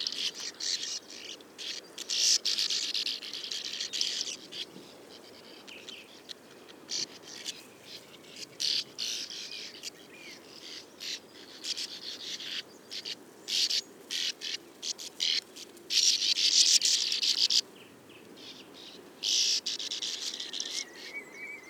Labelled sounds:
Sand Martin (Riparia riparia)
- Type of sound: call